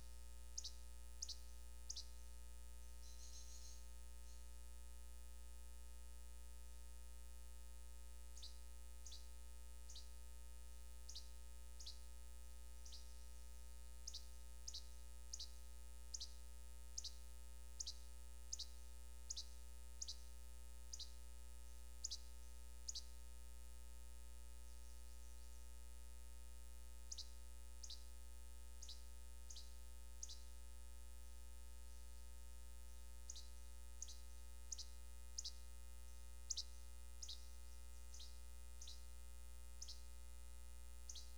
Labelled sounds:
Least Flycatcher (Empidonax minimus)
- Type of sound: song